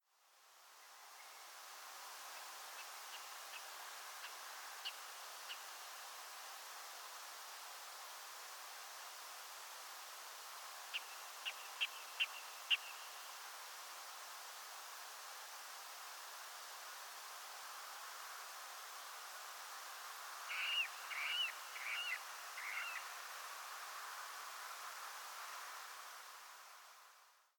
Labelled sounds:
Water Rail (Rallus aquaticus)
- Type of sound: nocturnal flight call
- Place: Tarnos, Landes, Nouvelle-Aquitaine, France
- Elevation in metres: 40
- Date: 2022-05-11 00:40